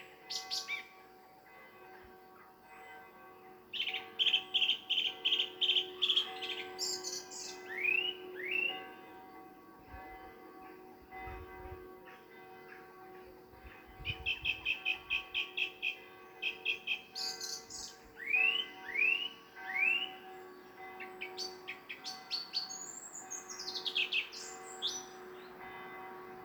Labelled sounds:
Song Thrush (Turdus philomelos)
- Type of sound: song